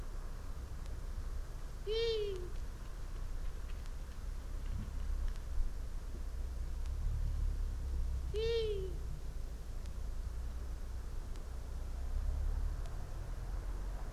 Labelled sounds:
Long-eared Owl (Asio otus)
- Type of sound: call
- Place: Hulta, Linköping Municipality, Östergötlands län, Sweden
- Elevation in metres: 120
- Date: 2021-03-14 18:50